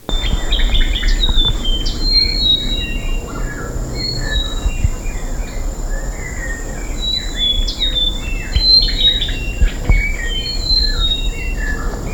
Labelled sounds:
Brown-throated Wattle-eye (Platysteira cyanea)
- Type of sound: song
- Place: Abuko Nature Reserve, Gambia
- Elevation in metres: 10
- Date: 1995-11-19